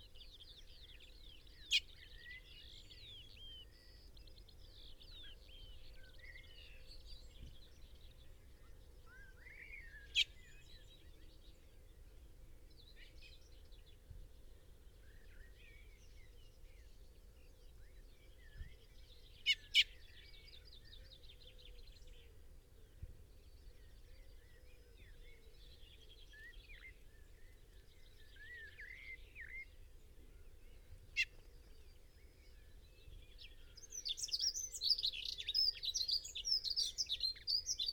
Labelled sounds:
Common Blackbird (Turdus merula)
- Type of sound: call